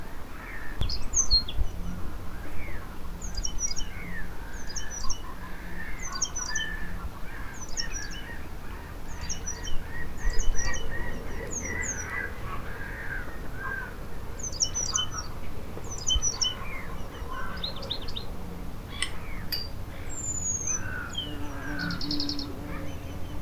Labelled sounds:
Eurasian Penduline Tit (Remiz pendulinus)
- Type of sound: song
- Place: Brandenburg (near Havelsee), Brandenburg, Germany
- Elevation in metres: 30
- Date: 2017-04-09 16:00
- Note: same bird as XC364048